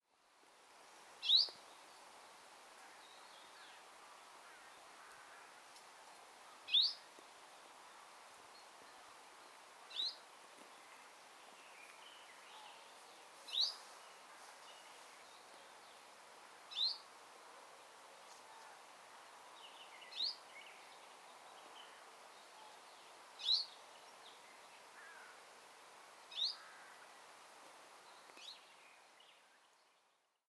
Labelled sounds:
Common Rosefinch (Carpodacus erythrinus)
- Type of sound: call
- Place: Ilmatsalu, Tartu City, Tartu maakond, Estonia
- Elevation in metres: 40
- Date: 2020-07-17 06:00
- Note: Zwyit-call